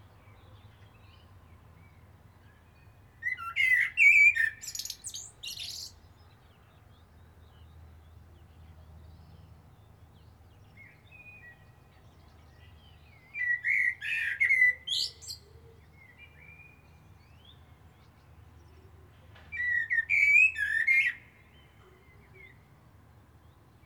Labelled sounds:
Common Blackbird (Turdus merula)
- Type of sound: song